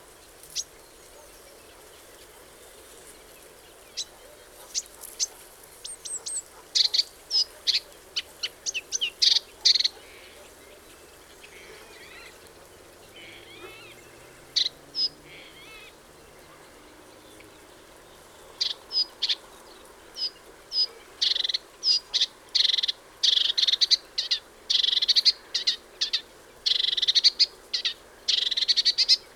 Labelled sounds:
Eurasian Reed Warbler (Acrocephalus scirpaceus)